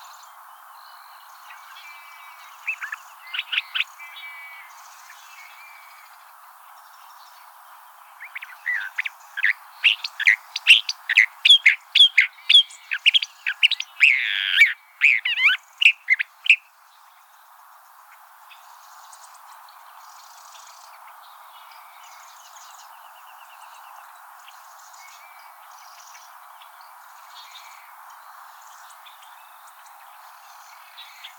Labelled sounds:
California Thrasher (Toxostoma redivivum)
- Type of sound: song